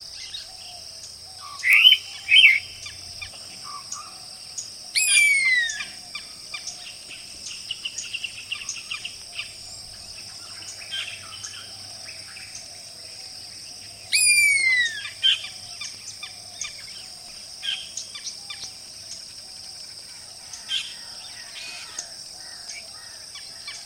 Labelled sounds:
Indian Pitta (Pitta brachyura)
- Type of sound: call, song
- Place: Palm Garden Hotel, Anuradhapura, North Central Province, Sri Lanka
- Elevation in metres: 110
- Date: 2014-12-09 07:00